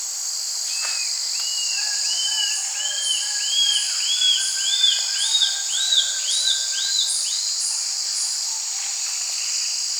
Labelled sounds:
Grey Antwren (Myrmotherula menetriesii)
- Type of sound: song
- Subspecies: pallida
- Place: Sani Lodge, Sucumbíos, Ecuador
- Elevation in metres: 240
- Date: 2019-06-28 08:00